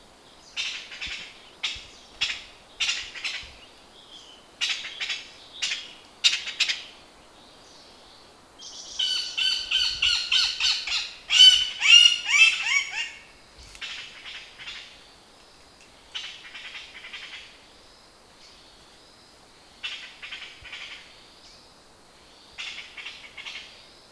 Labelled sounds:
Bay Woodpecker (Blythipicus pyrrhotis)
- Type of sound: call
- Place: KM21, Doi Angkhang, Chiang Mai, Thailand
- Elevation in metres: 1750
- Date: 2014-03-02 17:45
- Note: 3 birds together. Evergreen forest with bamboo, below km 21, northeast of Ban Luang , at 1750m. Dusk